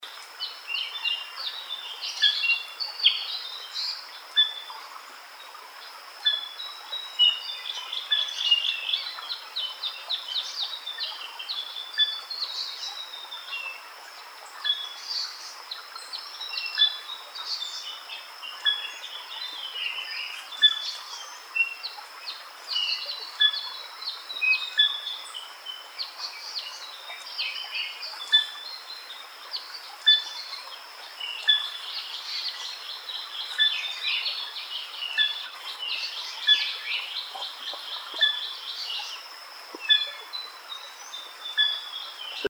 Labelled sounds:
Chestnut Wattle-eye (Platysteira castanea)
- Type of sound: call
- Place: Buhoma, Bwindi Impenetrable Forest, Uganda
- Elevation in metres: 1500
- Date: 2015-03-01 10:53